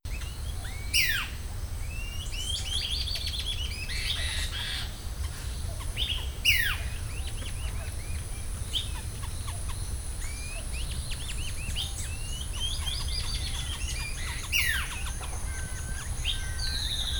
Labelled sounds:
Cocoa Woodcreeper (Xiphorhynchus susurrans)
- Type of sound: song
- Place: Pipeline Road, Soberania National Park, Panama
- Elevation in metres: 70
- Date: 2017-07-08 08:25